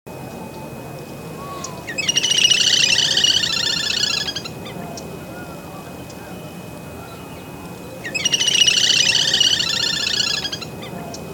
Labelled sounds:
Little Grebe (Tachybaptus ruficollis)
- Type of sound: M song
- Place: KNP BHARATPUR, India
- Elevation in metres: 183
- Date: 2015-01-05 09:00